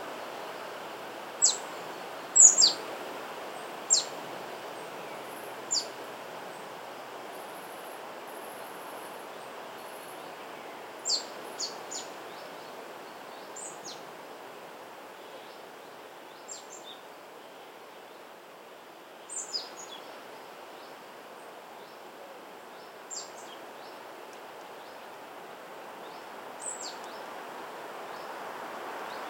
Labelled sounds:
Marsh Tit (Poecile palustris)
- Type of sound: call